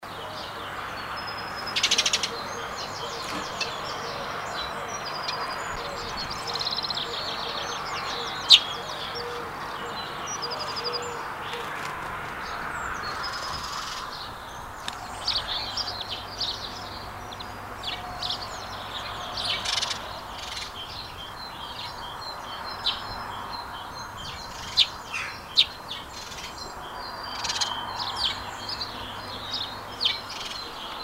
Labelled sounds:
Eurasian Tree Sparrow (Passer montanus)
- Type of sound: call
- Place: Champany Inn, Linlithgow, Falkirk, Scotland, United Kingdom
- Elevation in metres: 70
- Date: 2013-05-11 06:30